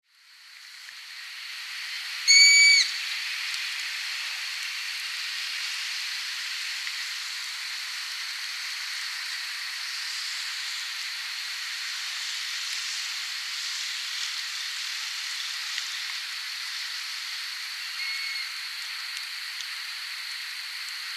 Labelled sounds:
Striped Owl (Asio clamator)
- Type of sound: song?
- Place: Parque Barigui, Curitiba - Paraná State, Brazil
- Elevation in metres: 934
- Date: 2011-08-09 18:55